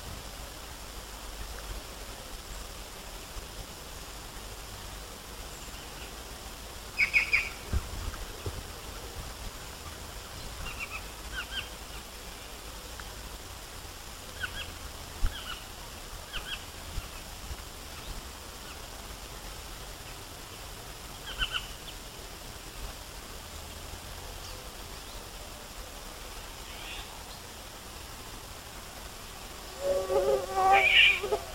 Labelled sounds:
Eurasian Golden Oriole (Oriolus oriolus)